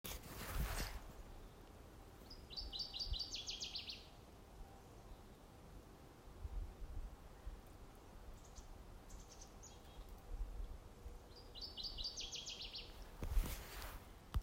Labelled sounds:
Northern Waterthrush (Parkesia noveboracensis)
- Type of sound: call, song
- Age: adult
- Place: Spencerville, Ontario, Canada
- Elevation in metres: 92
- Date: 2020-05-13 09:30
- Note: Recorded in a beech-birch-maple forest late in spring migration time. Bird seen only briefly. Stationary and singing/calling for several minutes